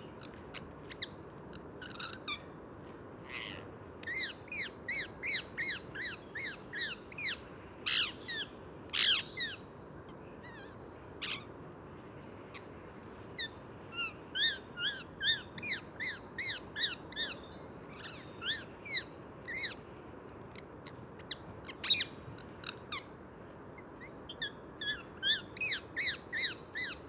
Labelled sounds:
Rose-ringed Parakeet (Psittacula krameri)
- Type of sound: song